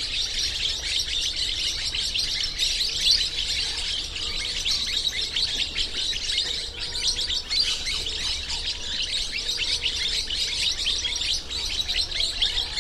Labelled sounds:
Mexican Parrotlet (Forpus cyanopygius)
- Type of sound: song